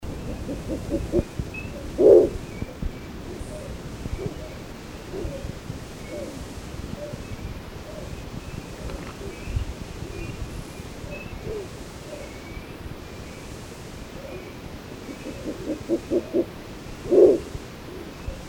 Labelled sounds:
Rufous-banded Owl (Strix albitarsis)
- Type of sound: song
- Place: Carchi: Cerro Mongus, Ecuador
- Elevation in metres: 3300
- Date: 1992-03-14